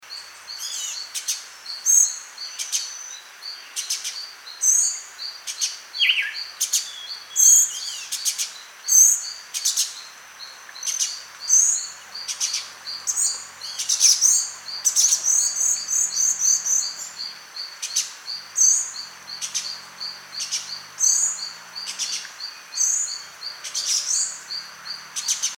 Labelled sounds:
Ochre-breasted Tanager (Chlorothraupis stolzmanni)
- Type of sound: call
- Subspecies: stolzmanni
- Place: Buenaventura NR, El Oro, Ecuador
- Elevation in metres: 500
- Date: 2018-03-24